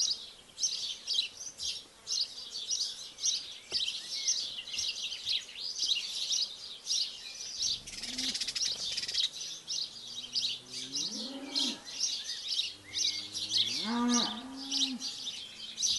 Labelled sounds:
House Sparrow (Passer domesticus)